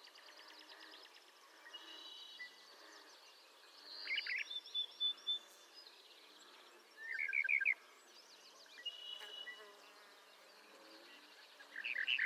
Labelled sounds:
Northern Mockingbird (Mimus polyglottos)
- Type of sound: song